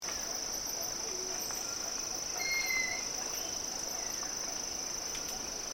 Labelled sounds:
Wattled Broadbill (Sarcophanops steerii)
- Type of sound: call
- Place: Mindanao; Zamboanga, Pasonanca Watershed Reserve, Sitio Canucutan, intake, Philippines
- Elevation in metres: 50
- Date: 2009-12-14